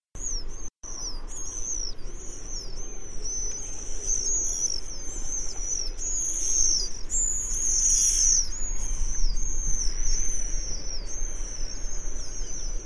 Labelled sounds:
Plain Swift (Apus unicolor)
- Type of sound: call
- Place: Arco da Calheta, Madeira, Portugal
- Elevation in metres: 160
- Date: 2011-05-25 20:30
- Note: Call of a flock ca. 20 ind